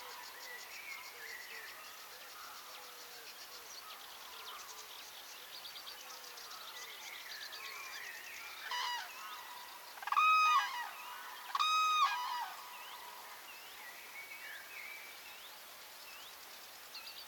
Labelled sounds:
Common Crane (Grus grus)